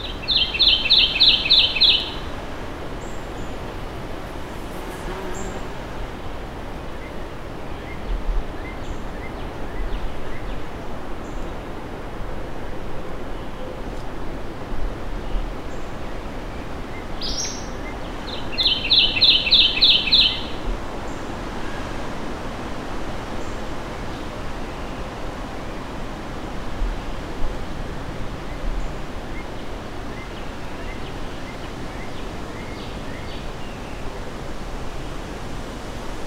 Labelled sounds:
Kentucky Warbler (Geothlypis formosa)
- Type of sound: song